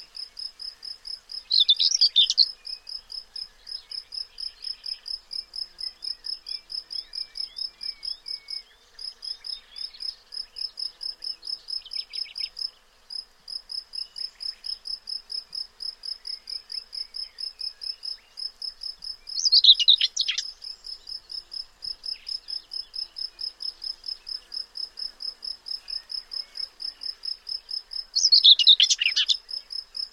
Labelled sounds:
Common Whitethroat (Curruca communis)
- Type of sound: song